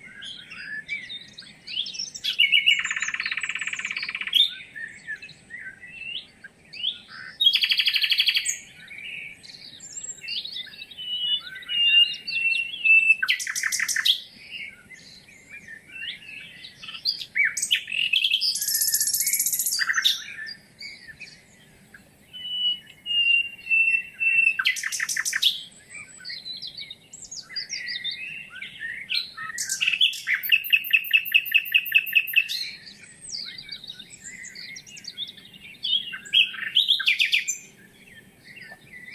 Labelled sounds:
Common Nightingale (Luscinia megarhynchos)
- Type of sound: song